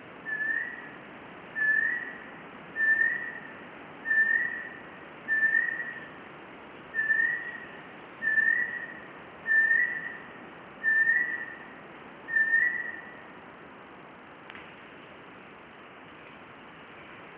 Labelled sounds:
Dwarf Koel (Microdynamis parva)
- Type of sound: song